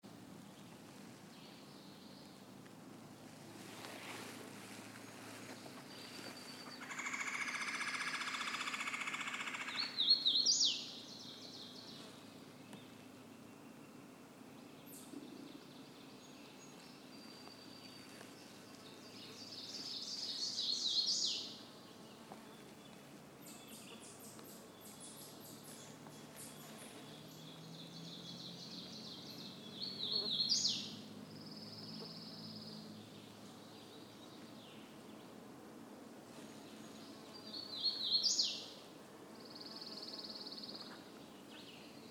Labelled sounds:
Hooded Warbler (Setophaga citrina)
- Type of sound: song
- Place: Hector (near Burdett), Schuyler County, New York, United States
- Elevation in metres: 500
- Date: 2020-05-22 11:00